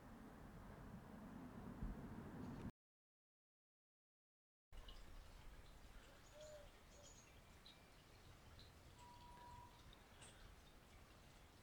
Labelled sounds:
Eurasian Collared Dove (Streptopelia decaocto)
- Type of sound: song